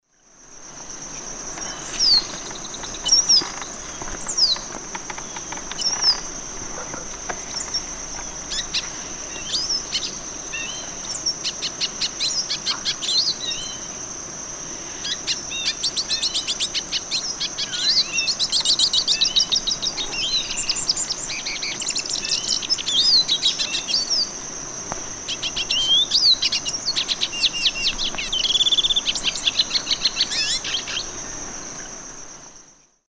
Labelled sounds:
Olivaceous Siskin (Spinus olivaceus)
- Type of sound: calls, song
- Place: Napo: km 11.6 Narupa-Loreto road, Ecuador
- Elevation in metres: 1275